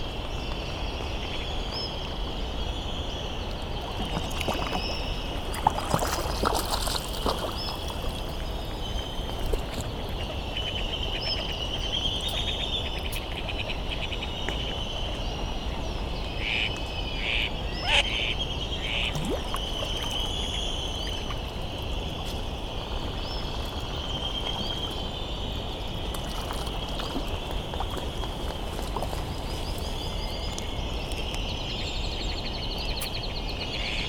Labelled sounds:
Laysan Duck (Anas laysanensis)
- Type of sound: call